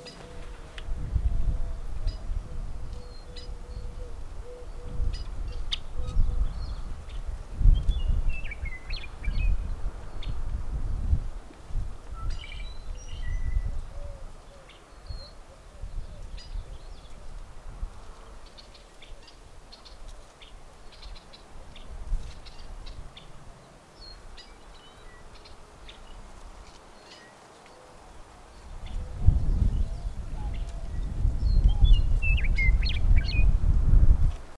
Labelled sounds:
Western Meadowlark (Sturnella neglecta)
- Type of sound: song